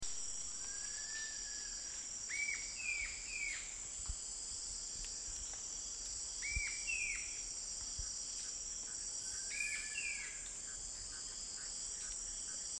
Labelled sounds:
Peruvian Warbling Antbird (Hypocnemis peruviana)
- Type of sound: call
- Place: San Lorenzo, Loreto, Peru
- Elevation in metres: 160
- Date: 2013-06-20